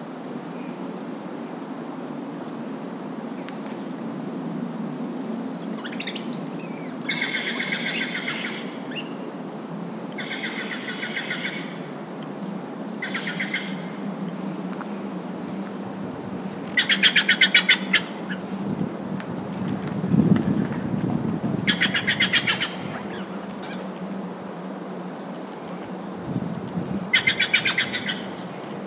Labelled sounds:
Steller's Jay (Cyanocitta stelleri)
- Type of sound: call